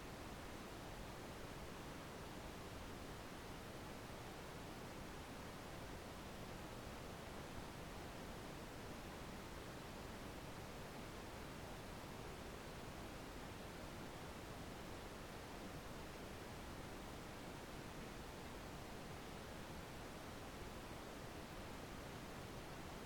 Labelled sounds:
Common Moorhen (Gallinula chloropus)
- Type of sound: nocturnal flight call